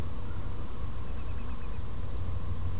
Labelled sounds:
Eurasian Whimbrel (Numenius phaeopus)
- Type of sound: flight call, nocturnal flight call
- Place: Great Britain (near Hunmanby), North Yorkshire, England, United Kingdom
- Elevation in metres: 60
- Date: 2021-04-20 23:03